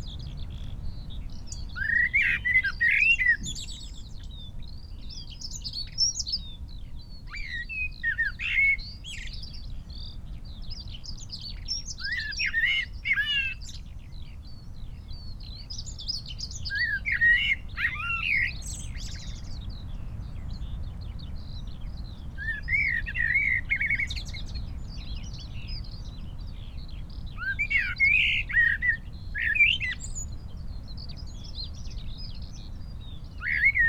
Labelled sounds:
Common Blackbird (Turdus merula)
- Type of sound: song